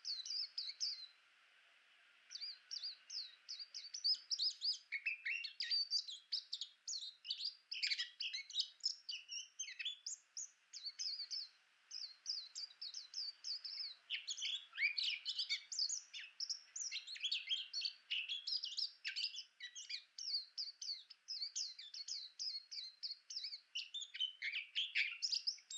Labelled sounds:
Swinhoe's White-eye (Zosterops simplex)